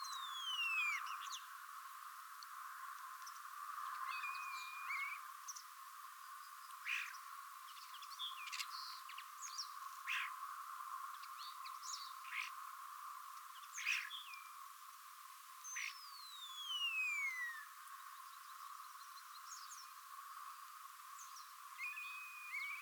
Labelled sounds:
Common Starling (Sturnus vulgaris)